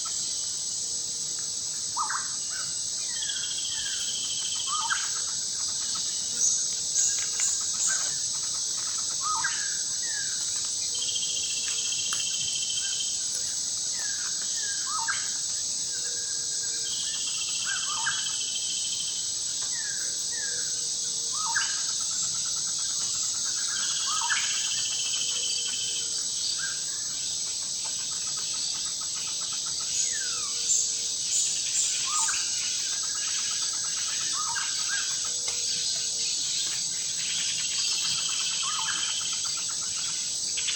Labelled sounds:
Fasciated Antshrike (Cymbilaimus lineatus)